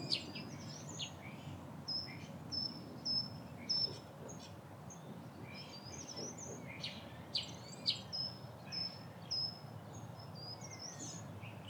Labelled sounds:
Short-toed Treecreeper (Certhia brachydactyla)